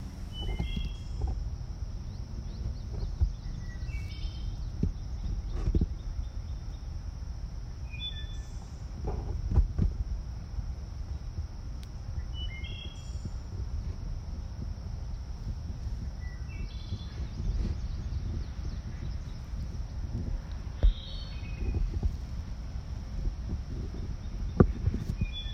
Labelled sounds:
Wood Thrush (Hylocichla mustelina)
- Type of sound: song
- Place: Sharon Woods (near Cincinnati), Hamilton County, Ohio, United States
- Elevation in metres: 200
- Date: 2019-06-27 09:30